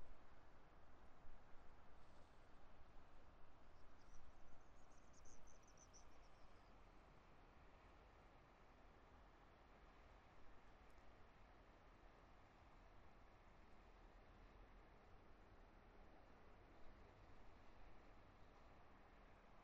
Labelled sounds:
Andean Swift (Aeronautes andecolus)
- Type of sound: flight call